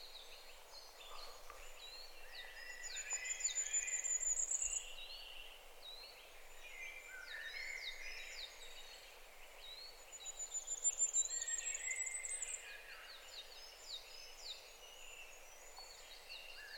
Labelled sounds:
Common Firecrest (Regulus ignicapilla)
- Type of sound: song